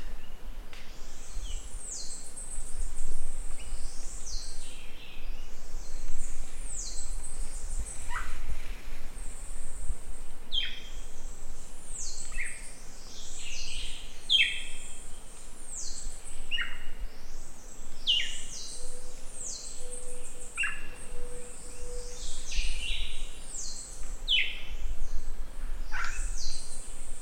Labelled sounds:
Pearly-eyed Thrasher (Margarops fuscatus)
- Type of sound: song